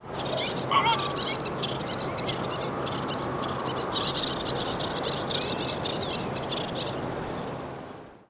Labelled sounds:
Little Tern (Sternula albifrons)
- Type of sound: flight call
- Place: Salinas da Ribeira do Almargem, Tavira, Faro, Portugal
- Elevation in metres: 0
- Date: 2022-07-31 07:26